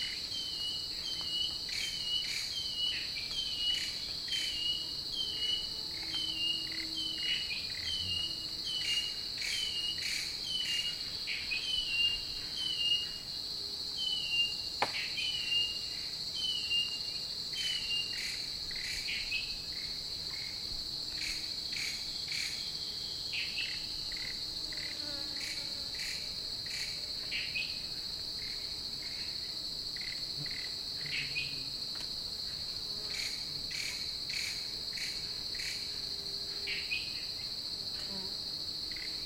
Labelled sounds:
Cinereous Mourner (Laniocera hypopyrra)